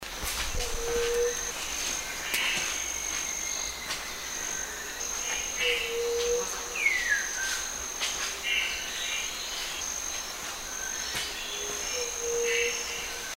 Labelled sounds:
White-tipped Dove (Leptotila verreauxi)
- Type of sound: song
- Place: Los Tarrales, Guatemala
- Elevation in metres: 1200
- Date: 2013-03-07 16:00